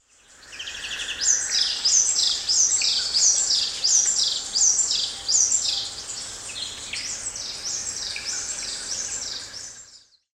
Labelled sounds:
Large-billed Scrubwren (Sericornis magnirostra)
- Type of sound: song
- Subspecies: magnirostra
- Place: Nightcap National Park (near Nightcap), New South Wales, Australia
- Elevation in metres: 460
- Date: 2015-05-29 08:00